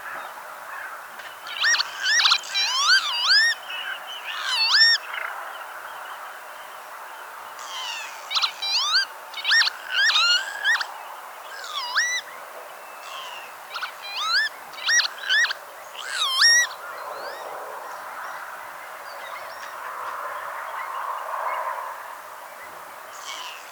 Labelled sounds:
Northern Lapwing (Vanellus vanellus)
- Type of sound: flight call, song
- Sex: male
- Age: adult
- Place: TISNES, TROMSØ, Norway
- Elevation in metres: 0
- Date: 2022-04-18 14:00
- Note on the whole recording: ZOOM F6 TELINGA STEREO MK2, same two birds as XC716404